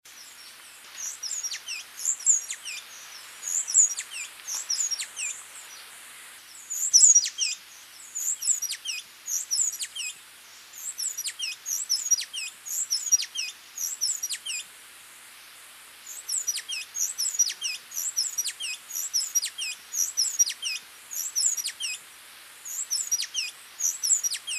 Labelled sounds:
Streak-throated Hermit (Phaethornis rupurumii)
- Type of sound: song, wing sounds
- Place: Igarapé do Franquinho, Ilha do Bailique, Arquipélago do Bailique, Macapá, Amapá, Brazil
- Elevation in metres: 10
- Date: 1996-11-16 10:10